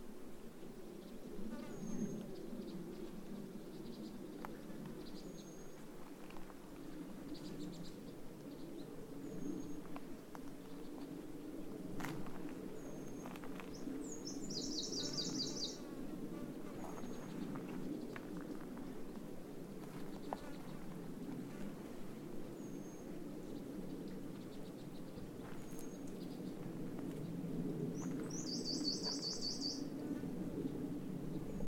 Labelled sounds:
Claudia's Leaf Warbler (Phylloscopus claudiae)
- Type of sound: song